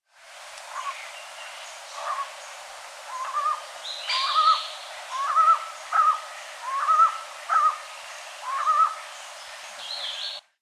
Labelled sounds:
Collared Puffbird (Bucco capensis)
- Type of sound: song
- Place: Amazon Manu Lodge, Madre de Dios, Peru
- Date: 2009-07-26 06:30
- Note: ID certainty 100%. (Archiv. tape 544 side A track 149 seq. A)